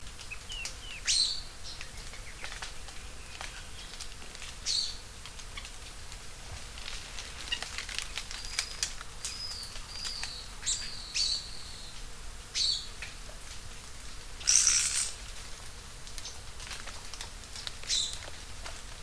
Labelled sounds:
Restinga Tyrannulet (Phylloscartes kronei)
- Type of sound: call
- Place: Itapoá - Volta Velha, Santa Catarina, Brazil
- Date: 2004-08-10 10:30
- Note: ID certainty 100%. (Archiv. tape 334 side B track 6 seq. B)